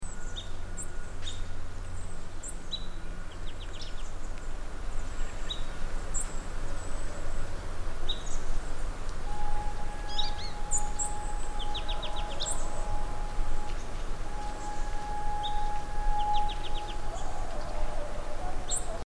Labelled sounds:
Hammond's Flycatcher (Empidonax hammondii)
- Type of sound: Recorded on a Marantz PMD661 recorder using a Sennheiser ME66 microphone. playback-used:no